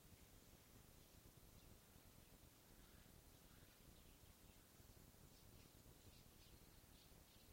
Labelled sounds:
Black-billed Barbet (Lybius guifsobalito)
- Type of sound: song
- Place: Lake Chelekleka, Ethiopia
- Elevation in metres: 1900
- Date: 2013-08-06 18:00